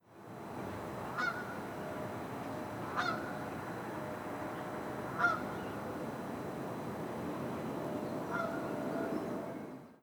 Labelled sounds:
Canada Goose (Branta canadensis)
- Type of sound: flight call
- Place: Monument A Georges Brugmann (near Jette), Bruxelles, Belgium
- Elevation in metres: 40
- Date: 2019-08-30 06:58